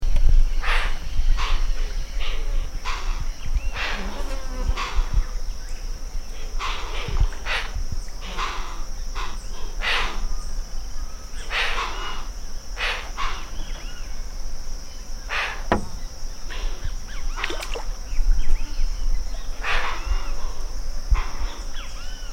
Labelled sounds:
Hoatzin (Opisthocomus hoazin)
- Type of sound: song
- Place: Estação de Pesquisa do Canguçu - Pium - Tocantins State, Brazil
- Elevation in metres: 180
- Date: 2009-11-06 10:30